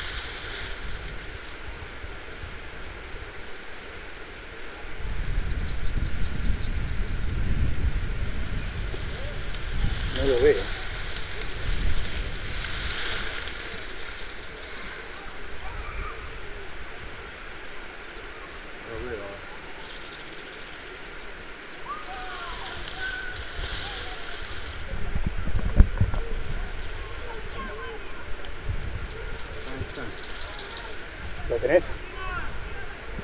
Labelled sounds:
Greater Yellow Finch (Sicalis auriventris)
- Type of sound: song